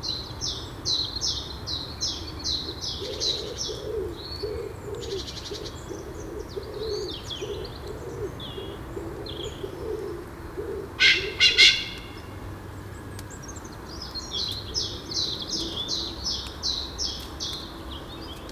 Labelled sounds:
Lady Amherst's Pheasant (Chrysolophus amherstiae)
- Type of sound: call